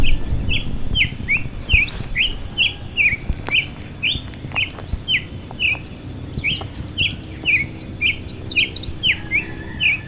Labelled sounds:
Slate-throated Whitestart (Myioborus miniatus)
- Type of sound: song
- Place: El Reodo, Copacabana, Antioquia, Colombia
- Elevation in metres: 1600
- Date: 2016-01-26 06:30